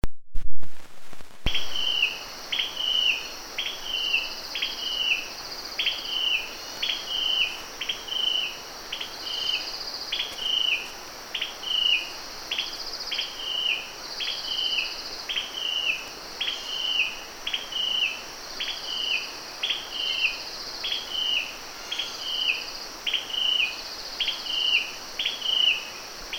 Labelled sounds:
Grey-backed Tailorbird (Orthotomus derbianus)
- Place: Real, Quezon, Calabarzon, Philippines
- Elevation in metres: 650
- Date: 2022-10-14 07:30